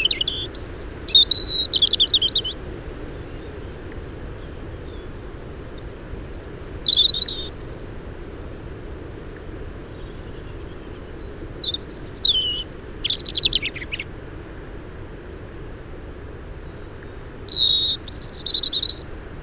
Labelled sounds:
European Robin (Erithacus rubecula)
- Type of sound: song